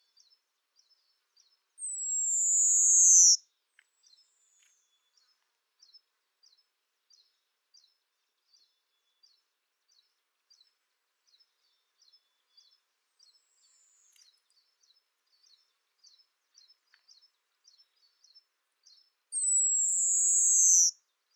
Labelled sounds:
Hume's Leaf Warbler (Phylloscopus humei)
- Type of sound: song
- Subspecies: mandellii
- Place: Wu Ling Shan, Cheng De Shi, Hebei Province, China
- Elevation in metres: 1830
- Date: 2010-06-09 08:00
- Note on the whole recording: Conifer woodland no understorey. Normalised, 10dB NR, 12dB HP 2kHz